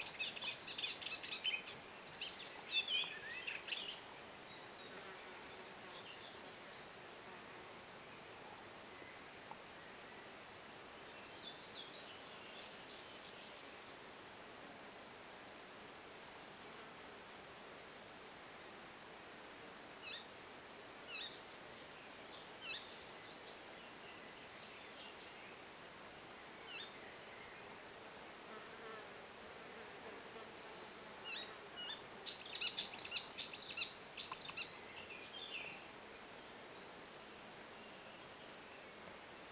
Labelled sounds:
Icterine Warbler (Hippolais icterina)
- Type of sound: song